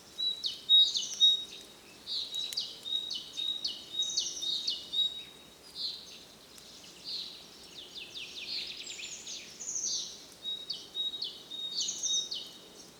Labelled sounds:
Great Tit (Parus major)
- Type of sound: song